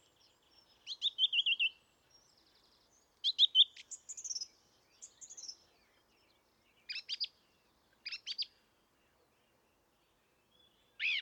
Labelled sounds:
Song Thrush (Turdus philomelos)
- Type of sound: song